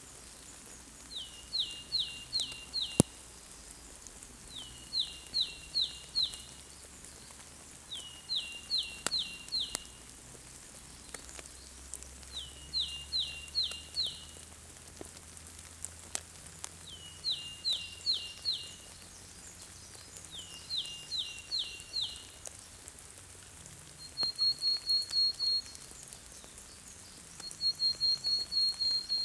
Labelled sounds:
Willow Tit (Poecile montanus)